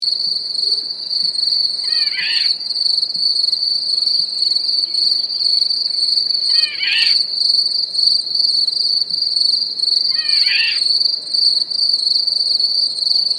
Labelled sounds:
Eurasian Golden Oriole (Oriolus oriolus)
- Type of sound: call, song
- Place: Tg. Mures, Transylvania, Romania
- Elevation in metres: 350
- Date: 2009-05-18 20:00